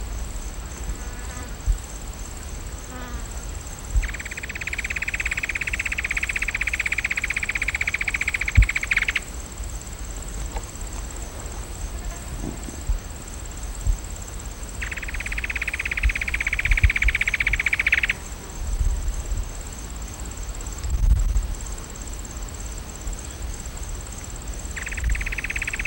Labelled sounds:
Rusty-backed Antwren (Formicivora rufa)
- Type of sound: song